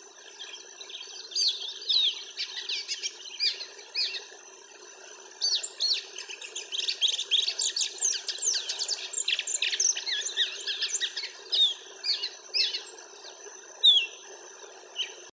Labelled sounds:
Plumbeous Seedeater (Sporophila plumbea)